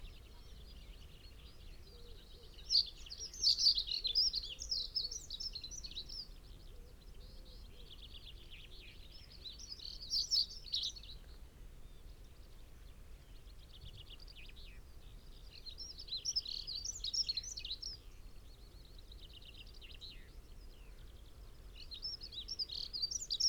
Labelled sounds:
Common Reed Bunting (Emberiza schoeniclus)
- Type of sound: song
- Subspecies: schoeniclus
- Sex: male
- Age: adult
- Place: Ryedale District, (near Helperthorpe), North Yorkshire, England, United Kingdom
- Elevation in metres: 80
- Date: 2021-03-20 08:14